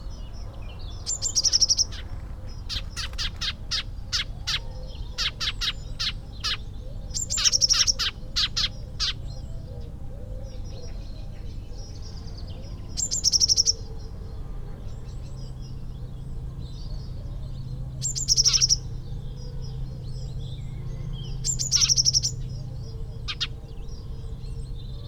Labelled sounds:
Eurasian Tree Sparrow (Passer montanus)
- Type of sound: call
- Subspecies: montanus
- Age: adult
- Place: Ryedale District, (nearHelperthorpe) North Yorkshire, England, United Kingdom
- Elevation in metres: 80
- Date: 2022-01-22 07:37
- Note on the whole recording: Tree sparrow call ... xlr sass to Zoom H5 ... unattended time edited extended recording ... background noise